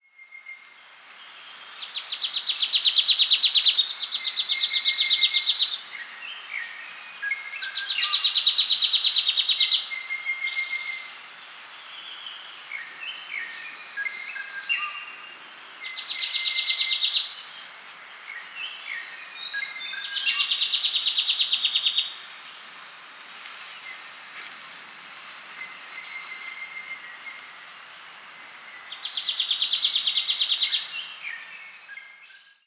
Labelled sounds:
Black-eared Shrike-babbler (Pteruthius melanotis)
- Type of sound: song
- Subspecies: tahanensis
- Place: Telecom loop. Fraser's Hill (Bukit Fraser), Pahang, Malaysia
- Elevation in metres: 1300
- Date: 2017-01-19 09:45